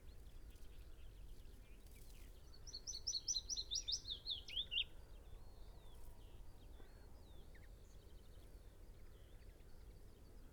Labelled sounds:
Willow Warbler (Phylloscopus trochilus)
- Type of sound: song
- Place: Ryedale District (near Helperthorpe), North Yorkshire, England, United Kingdom
- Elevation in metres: 90
- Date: 2016-04-28 06:27